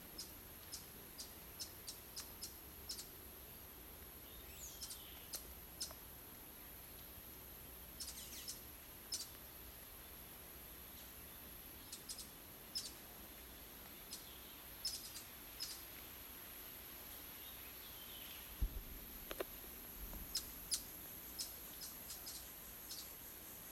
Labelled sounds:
White-vented Plumeleteer (Chalybura buffonii)
- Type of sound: call
- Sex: male
- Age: adult
- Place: Gunn Hill, Panama
- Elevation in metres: 70
- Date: 2021-05-19 09:30